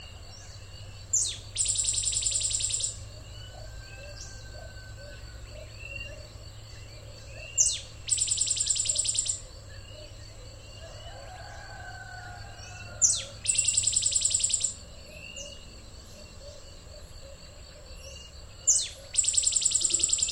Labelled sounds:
Black-chested Sparrow (Peucaea humeralis)
- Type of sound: song
- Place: Presa de los carros, Chietla, Puebla, Mexico
- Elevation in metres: 1100
- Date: 2016-07-14 07:00
- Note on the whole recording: wildtronics mono amplified DR05 tripod Rooster